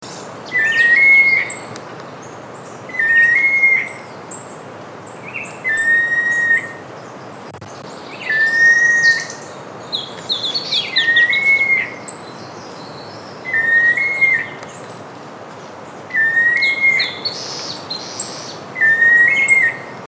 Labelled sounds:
Bicolored Antpitta (Grallaria rufocinerea)
- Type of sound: song
- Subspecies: romeroana
- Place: R. N. Rio Blanco, Caldas, Colombia
- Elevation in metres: 2600
- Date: 2007-12-29 09:30